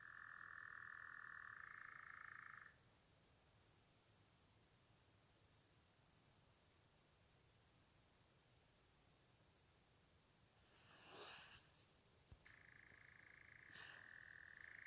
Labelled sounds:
European Nightjar (Caprimulgus europaeus)
- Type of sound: song